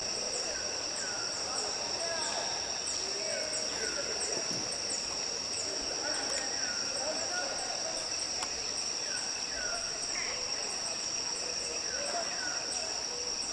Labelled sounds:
Olive Long-tailed Cuckoo (Cercococcyx olivinus)
- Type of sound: call
- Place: Kakum NP (walkway), Ghana
- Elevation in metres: 220
- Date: 2017-11-24 16:56
- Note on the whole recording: Calling from south at some distance. With sounds of tourists